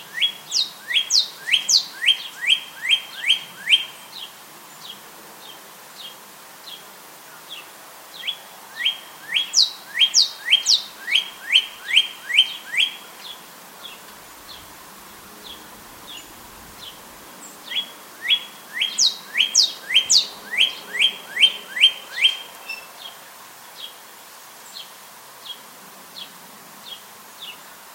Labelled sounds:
Northern Cardinal (Cardinalis cardinalis)
- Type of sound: song